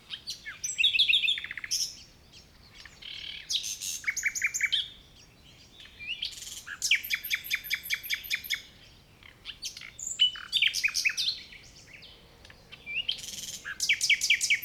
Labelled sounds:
Common Nightingale (Luscinia megarhynchos)
- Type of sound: song
- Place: Santiago (near Tavira), Tavira, Faro, Portugal
- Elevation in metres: 10
- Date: 2019-05-02 20:40